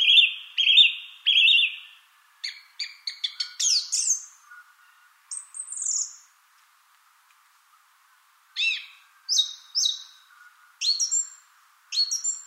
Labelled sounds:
Song Thrush (Turdus philomelos)
- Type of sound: song